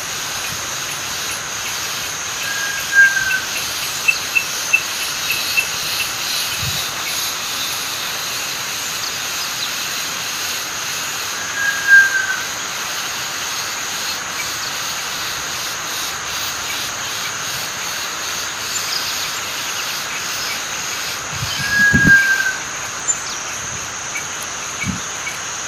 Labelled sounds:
Sunbittern (Eurypyga helias)
- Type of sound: song
- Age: adult
- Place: Setor Samambaia, mata seca, perto da UFG-Agronomia, Goiânia-Goiás, Brazil
- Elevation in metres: 750
- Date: 2020-02-20 10:02